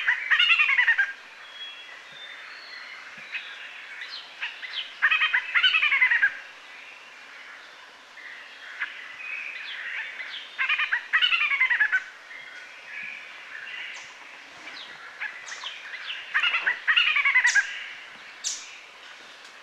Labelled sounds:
Grey-olive Greenbul (Phyllastrephus cerviniventris)
- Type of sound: song